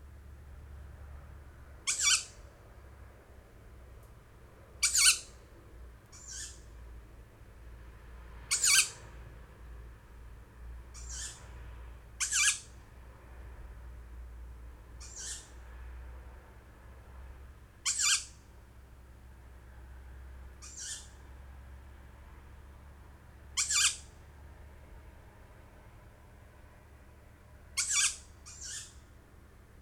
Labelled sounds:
Tawny Owl (Strix aluco)
- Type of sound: begging call